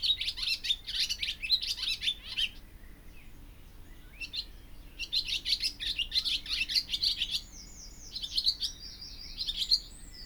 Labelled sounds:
Barn Swallow (Hirundo rustica)
- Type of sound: song